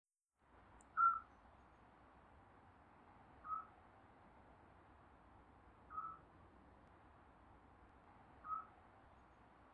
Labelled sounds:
Eurasian Scops Owl (Otus scops)
- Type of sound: call, song
- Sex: male
- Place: Sanseverino Verdi (near Trento), Provincia di Trento, Trentino-Alto Adige, Italy
- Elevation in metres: 190
- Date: 2018-04-30 20:30